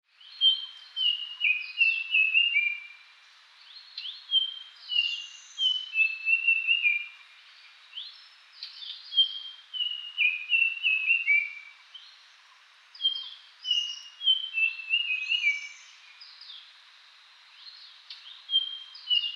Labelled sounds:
Pale Blue Flycatcher (Cyornis unicolor)
- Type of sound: song
- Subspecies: unicolor
- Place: Nam Kat Yorla Pa (waterfall road), Oudomxay, Laos
- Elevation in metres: 900
- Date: 2023-03-31 10:45
- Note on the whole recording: Possibly the same bird as XC804415